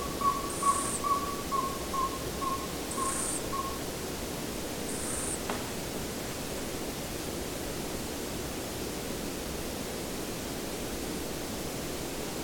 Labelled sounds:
Northern Saw-whet Owl (Aegolius acadicus)